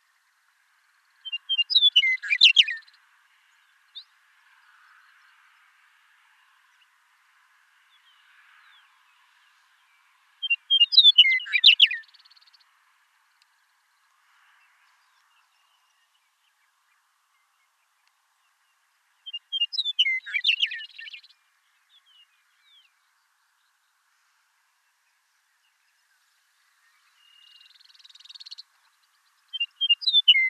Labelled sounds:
Western Meadowlark (Sturnella neglecta)